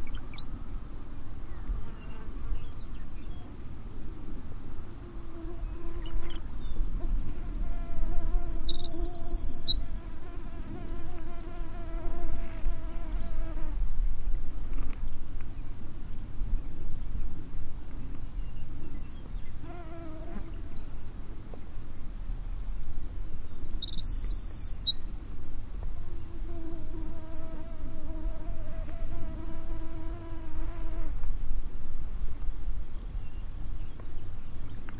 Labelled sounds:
Savannah Sparrow (Passerculus sandwichensis)
- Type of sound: song